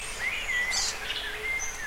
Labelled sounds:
Red-legged Honeycreeper (Cyanerpes cyaneus)